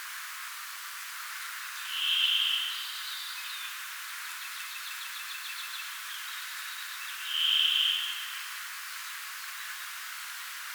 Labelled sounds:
Brambling (Fringilla montifringilla)
- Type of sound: call